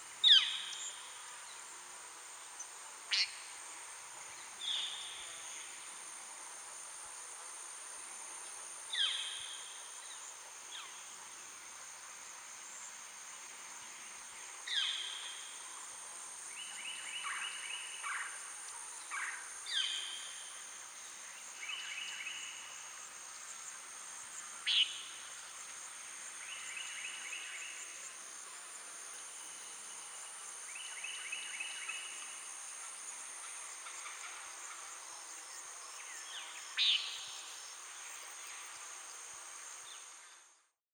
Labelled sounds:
Common Nighthawk (Chordeiles minor)
- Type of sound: flight call